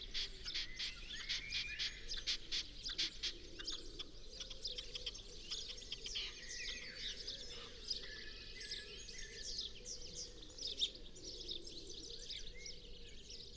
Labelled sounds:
Red-legged Partridge (Alectoris rufa)
- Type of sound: song
- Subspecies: rufa
- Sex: male
- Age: adult
- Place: Ryedale District (near Helperthorpe), North Yorkshire, England, United Kingdom
- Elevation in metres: 80
- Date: 2023-06-27 05:28
- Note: Red-legged partridge song ... not edited ... background noise